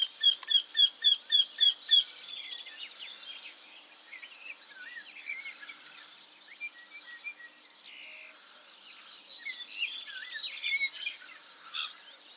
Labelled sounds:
Eurasian Wryneck (Jynx torquilla)
- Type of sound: song
- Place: Uckermark (near Schwedt), gryfiński, Brandenburg, Germany
- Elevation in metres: 0
- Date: 2023-05-31 07:30